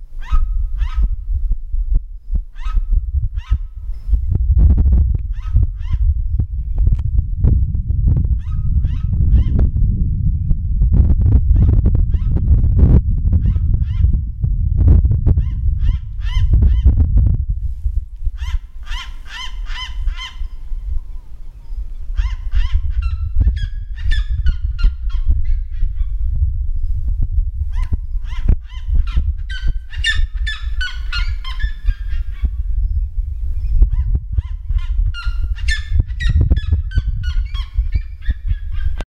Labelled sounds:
Red-legged Seriema (Cariama cristata)
- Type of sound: call